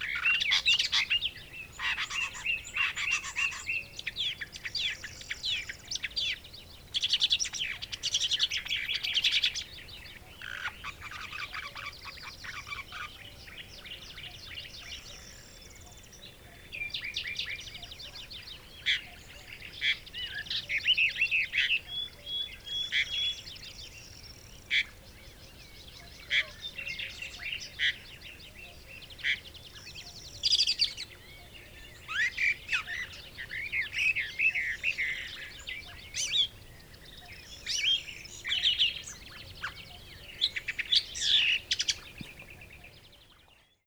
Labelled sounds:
Woodchat Shrike (Lanius senator)
- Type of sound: song